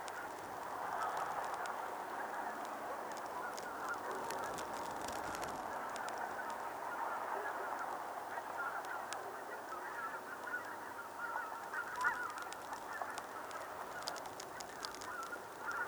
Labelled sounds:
Greater White-fronted Goose (Anser albifrons)
- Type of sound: nocturnal flight call